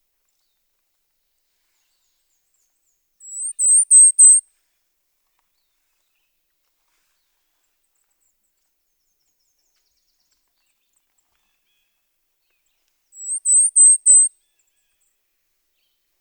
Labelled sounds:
Cape May Warbler (Setophaga tigrina)
- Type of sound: song